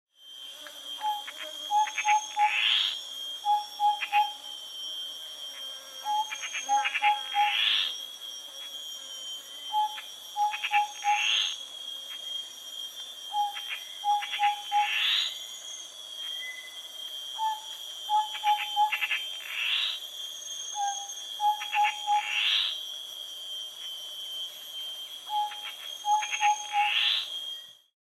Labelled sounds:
Fluffy-backed Tit-Babbler (Macronus ptilosus)
- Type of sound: call, song
- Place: Yong trail. Taman Negara, Pahang, Malaysia
- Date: 2014-05-31 11:00